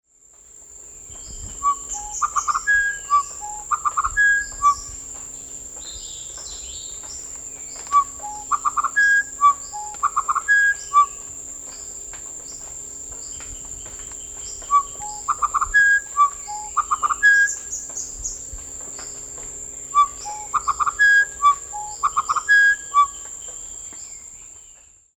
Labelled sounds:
Song Wren (Cyphorhinus phaeocephalus)
- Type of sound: song
- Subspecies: phaeocephalus
- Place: Esmeraldas: San Miguel, Río Cayapas, Ecuador
- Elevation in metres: 70